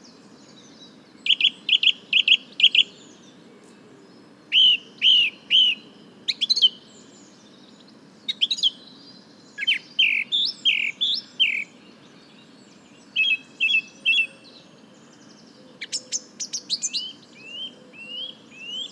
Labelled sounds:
Song Thrush (Turdus philomelos)
- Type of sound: song